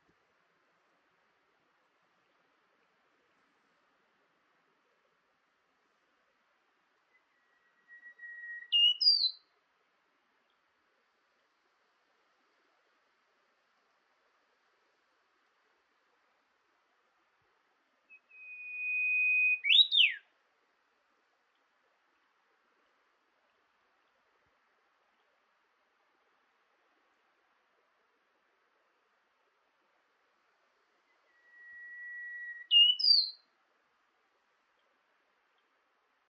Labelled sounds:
Brown-flanked Bush Warbler (Horornis fortipes)
- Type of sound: song